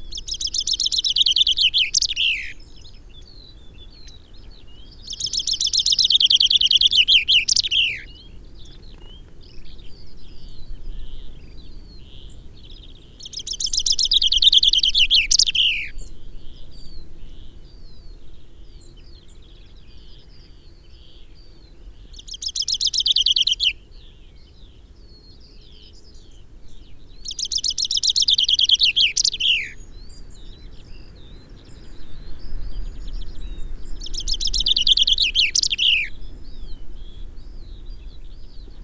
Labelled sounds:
Common Chaffinch (Fringilla coelebs)
- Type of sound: song